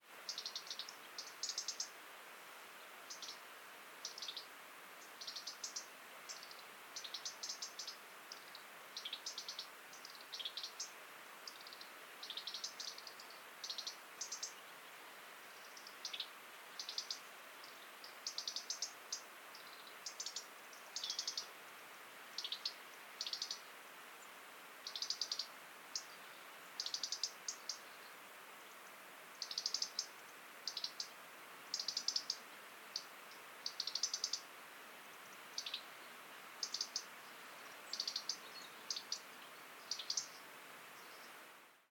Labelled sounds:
European Robin (Erithacus rubecula)
- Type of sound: call
- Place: Rez. Capo Gallo, Palermo, Sicily, Italy
- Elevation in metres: 30
- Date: 2022-10-26 15:30
- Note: shrubs near the sea